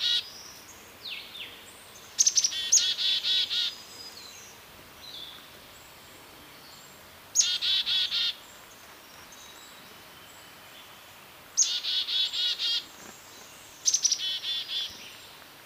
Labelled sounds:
Black-capped Chickadee (Poecile atricapillus)
- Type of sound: call